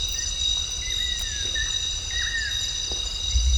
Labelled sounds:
Malaysian Eared Nightjar (Lyncornis temminckii)
- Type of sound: flight call
- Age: adult
- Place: Lenggor, Mersing District (near Kahang), Johor, Malaysia
- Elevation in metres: 60
- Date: 2022-07-03 06:40